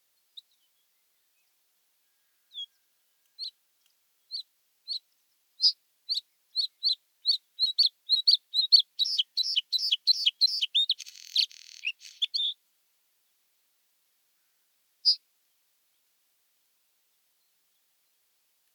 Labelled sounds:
Bluethroat (Luscinia svecica)
- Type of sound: song